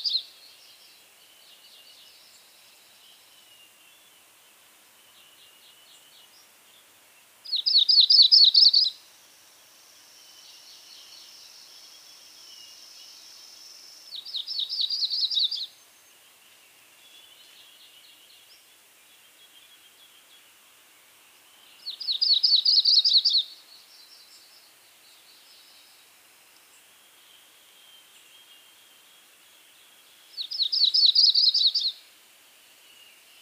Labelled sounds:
Audubon's Warbler (Setophaga auduboni)
- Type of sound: song